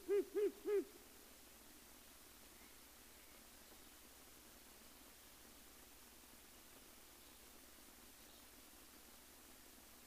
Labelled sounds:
Ural Owl (Strix uralensis)
- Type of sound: song